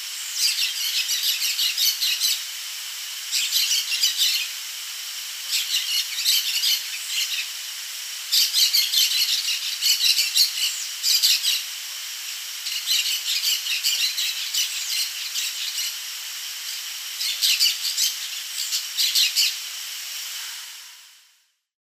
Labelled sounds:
Orange-chinned Parakeet (Brotogeris jugularis)